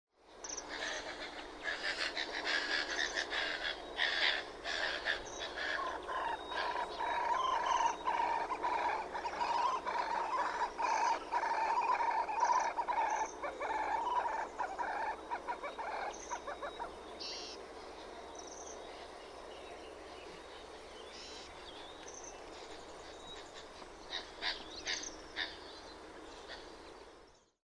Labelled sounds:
Violet Turaco (Tauraco violaceus)